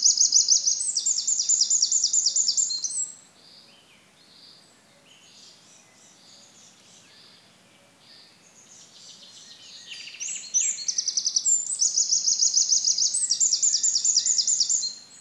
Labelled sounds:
Eurasian Wren (Troglodytes troglodytes)
- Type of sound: song